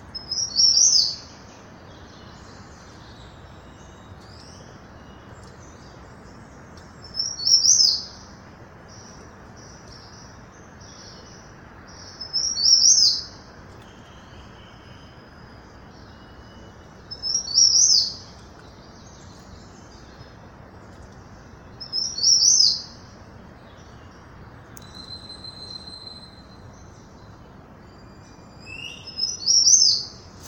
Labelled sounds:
Isthmian Wren (Cantorchilus elutus)
- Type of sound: song